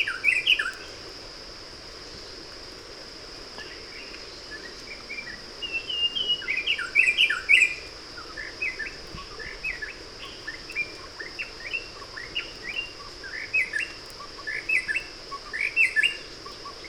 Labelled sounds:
White-browed Robin-Chat (Cossypha heuglini)
- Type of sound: song